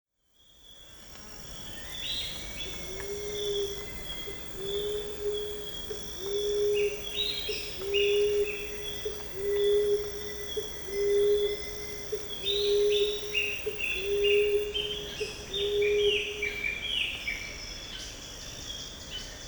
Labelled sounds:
Common Emerald Dove (Chalcophaps indica)
- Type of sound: song
- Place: Mountain Lodge, Tawau Hills, Sabah, Borneo, Malaysia
- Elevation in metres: 700
- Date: 2019-09-07 14:00